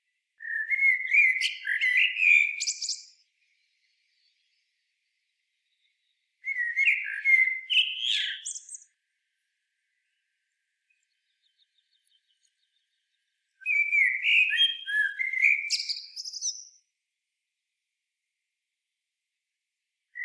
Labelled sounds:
Common Blackbird (Turdus merula)
- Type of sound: song